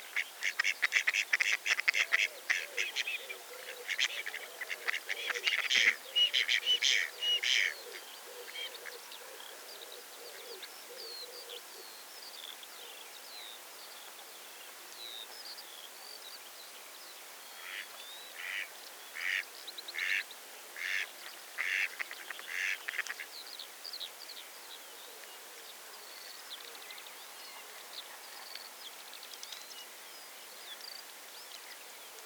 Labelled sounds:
Mallard (Anas platyrhynchos)